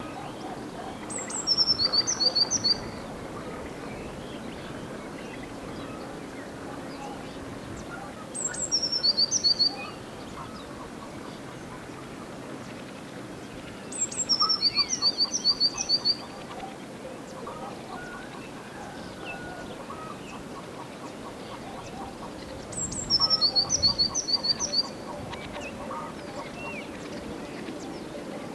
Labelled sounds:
Eurasian Blue Tit (Cyanistes caeruleus)
- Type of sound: song
- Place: Morenos, Tavira, Faro, Portugal
- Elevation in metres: 110
- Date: 2020-04-30 10:00